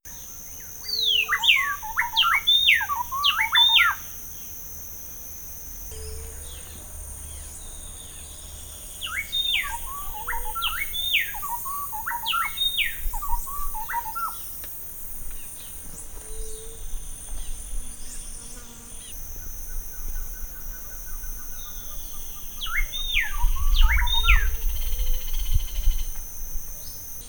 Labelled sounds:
Black-bellied Wren (Pheugopedius fasciatoventris)
- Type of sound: song
- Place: Sansón Abajo, Darién, Panama
- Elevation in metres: 40
- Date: 2018-02-01 08:38